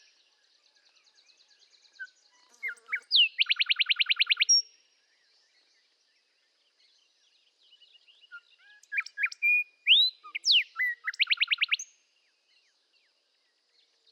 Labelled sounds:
Sinaloa Wren (Thryophilus sinaloa)
- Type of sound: song